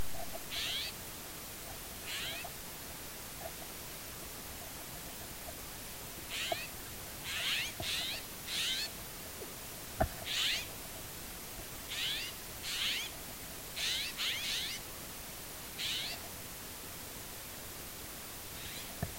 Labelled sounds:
Woodhouse's Scrub Jay (Aphelocoma woodhouseii)
- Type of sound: call
- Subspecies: woodhouseii
- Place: BlackMesa Preserve, Cimarron County, Oklahoma, United States
- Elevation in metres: 1300
- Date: 2014-12-28 11:00
- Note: two birds calling (group of 5 total) In Large cottonwoods near a home